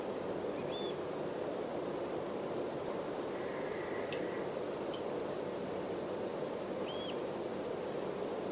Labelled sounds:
Eurasian Oystercatcher (Haematopus ostralegus)
- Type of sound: nocturnal flight call
- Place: Melick, Roerdalen, Limburg, Netherlands
- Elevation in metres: 30
- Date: 2020-09-01 03:00